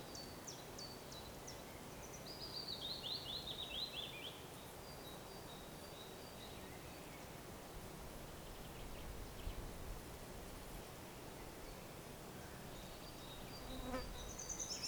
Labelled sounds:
Willow Warbler (Phylloscopus trochilus)
- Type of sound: song